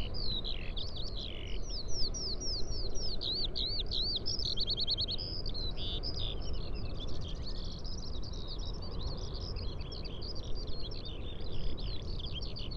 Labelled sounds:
Eurasian Skylark (Alauda arvensis)